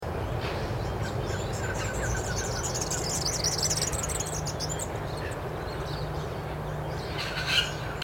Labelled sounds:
Superb Fairywren (Malurus cyaneus)
- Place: Parkville, Victoria, Australia
- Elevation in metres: 10
- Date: 2021-08-19 08:30
- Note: A bird calling from lygnum beside a wetland